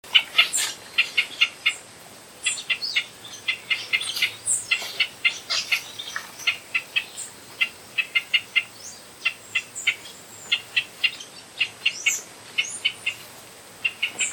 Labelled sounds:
Pinto's Spinetail (Synallaxis infuscata)
- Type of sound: song
- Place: RPPN Pedra D'Anta, Lagoa dos Gatos-PE, Pernambuco, Brazil
- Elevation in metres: 600
- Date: 2018-08-04 8:58